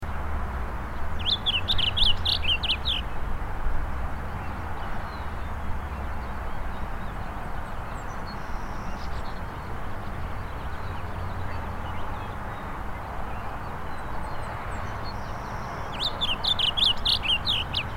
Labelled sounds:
Blue Grosbeak (Passerina caerulea)
- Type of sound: song
- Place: East Boulder Rec Center, Boulder, Boulder County, Colorado, United States
- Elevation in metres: 1600
- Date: 2013-06-13 07:09
- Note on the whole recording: Typical song given from medium-height landscaping and open-space trees in and around rec center parking area